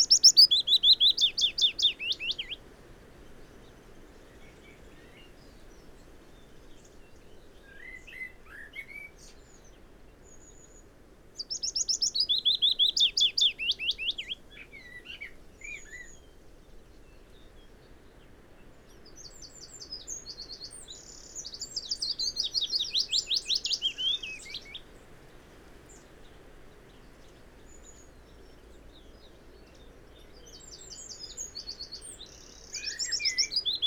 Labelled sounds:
Willow Warbler (Phylloscopus trochilus)
- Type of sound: song